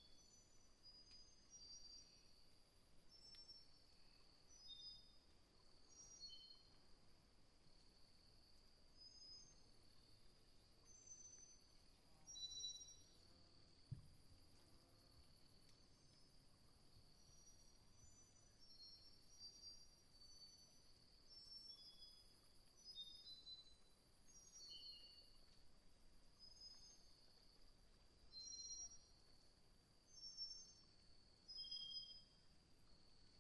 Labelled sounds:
Andean Solitaire (Myadestes ralloides)
- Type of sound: song